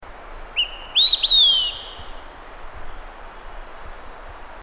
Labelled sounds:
Olive-sided Flycatcher (Contopus cooperi)
- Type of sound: song
- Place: Hines Creek, Alaska, United States
- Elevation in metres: 606
- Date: 2011-06-22
- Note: Hines Creek in background